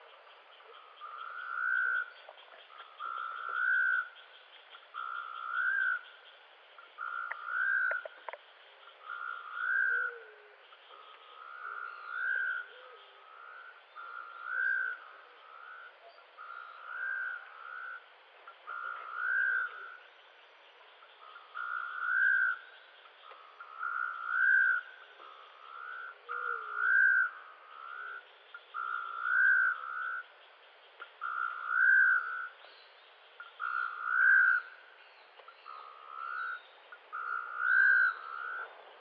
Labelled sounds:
Hispaniolan Nightjar (Antrostomus ekmani)
- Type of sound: song
- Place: La Placa, Independencia, Dominican Republic
- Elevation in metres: 500
- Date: 2016-03-19 20:30